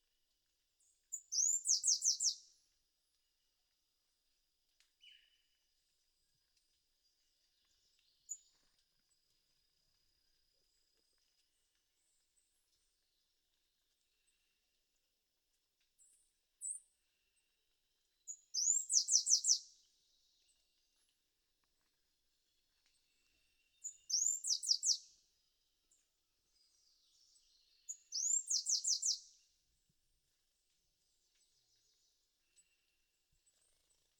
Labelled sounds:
Rufous-capped Brushfinch (Atlapetes pileatus)
- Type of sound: song